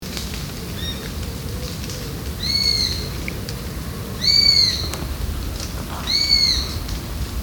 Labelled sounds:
Eurasian Sparrowhawk (Accipiter nisus)
- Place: Châtillon-la-Palud, Ain, Auvergne-Rhône-Alpes, France
- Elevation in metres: 260
- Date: 2020-08-13 19:00